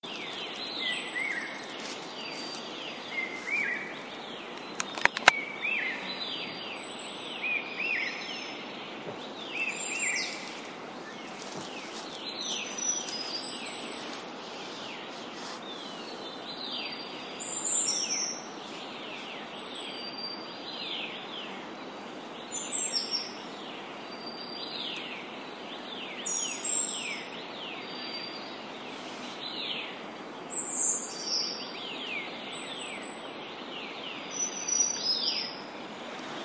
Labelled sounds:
Snowy-browed Flycatcher (Ficedula hyperythra)
- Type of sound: song
- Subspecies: innexa
- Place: Fuxing District, Taoyuan City, Taiwan
- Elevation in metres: 1600
- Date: 2015-04-24 10:00